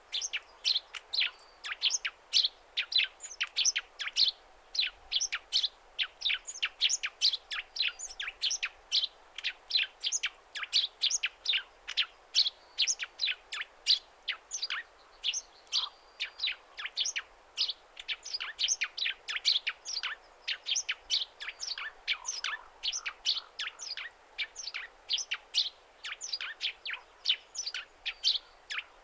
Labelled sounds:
Eurasian Tree Sparrow (Passer montanus)
- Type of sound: song